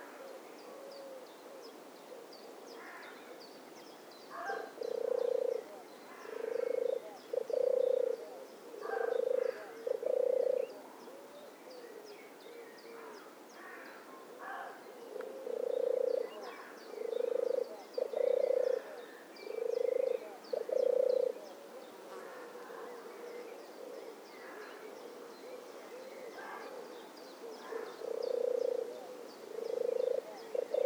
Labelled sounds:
European Turtle Dove (Streptopelia turtur)